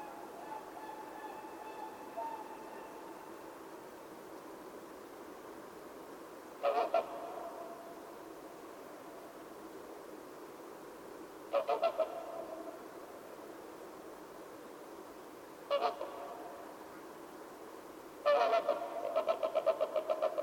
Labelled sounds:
Whooper Swan (Cygnus cygnus)